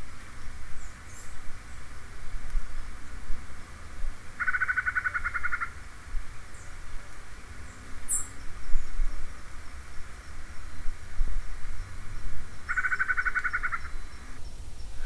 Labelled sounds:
Planalto Slaty Antshrike (Thamnophilus pelzelni)
- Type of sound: chamado de contato